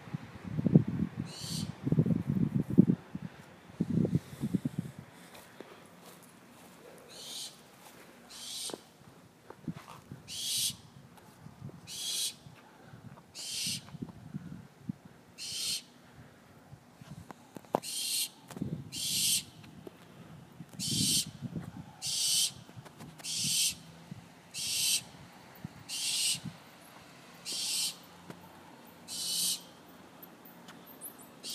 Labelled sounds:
American Barn Owl (Tyto furcata)
- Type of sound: Não sei